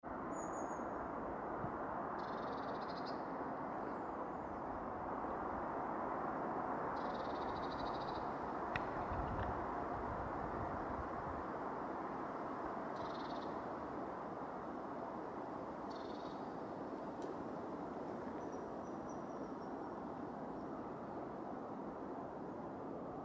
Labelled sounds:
Great Tit (Parus major)
- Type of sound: call
- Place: Gmina Pszczyna (near Pszczyna), pszczyński, śląskie, Poland
- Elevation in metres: 240
- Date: 2015-12-30 09:00